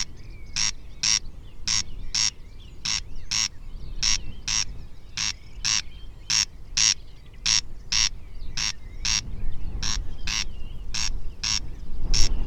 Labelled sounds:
Corn Crake (Crex crex)
- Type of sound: song